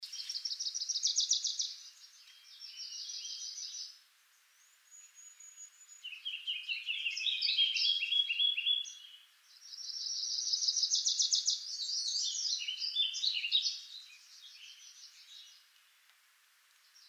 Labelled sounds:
Wilson's Warbler (Cardellina pusilla)
- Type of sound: song
- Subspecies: pileolata
- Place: Morfee Mountain, near Mackenzie, British Columbia, Canada
- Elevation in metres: 1000
- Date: 2014-06-21 12:15
- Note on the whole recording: Individual No 3, 1st recording of it